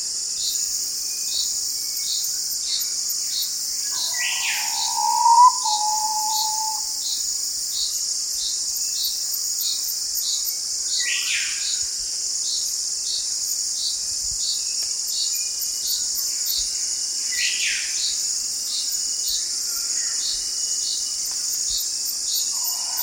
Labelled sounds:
Papuan Pitta (Erythropitta macklotii)
- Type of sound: song